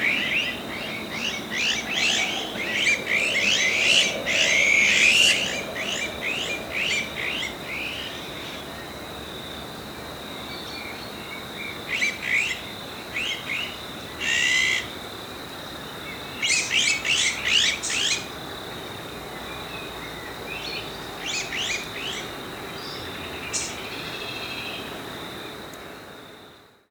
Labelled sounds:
Iberian Magpie (Cyanopica cooki)